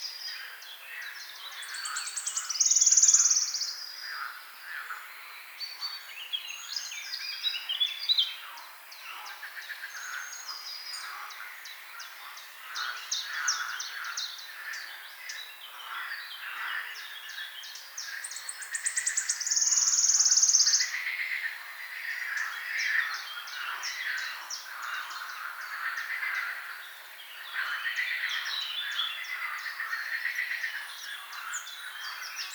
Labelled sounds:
Wood Warbler (Phylloscopus sibilatrix)
- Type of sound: song